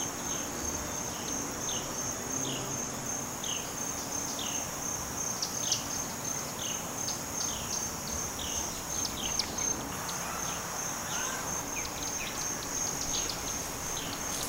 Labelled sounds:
Chimney Swift (Chaetura pelagica)
- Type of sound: call